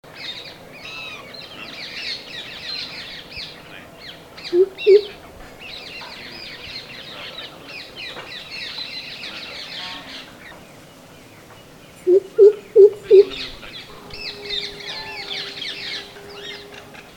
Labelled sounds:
Greater Coucal (Centropus sinensis)
- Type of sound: song
- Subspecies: parroti
- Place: Rann Riders, India
- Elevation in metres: 30
- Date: 2012-02-24 06:30